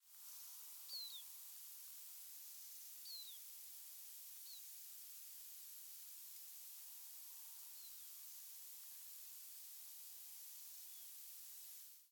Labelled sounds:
Eurasian Siskin (Spinus spinus)
- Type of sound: flight call
- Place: Canedo, Ribeira de Pena, Vila Real, Portugal
- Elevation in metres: 700
- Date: 2021-01-18 14:30